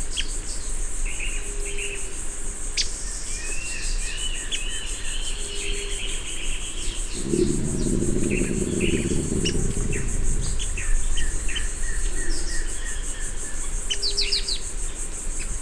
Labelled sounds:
Streak-capped Antwren (Terenura maculata)
- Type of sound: call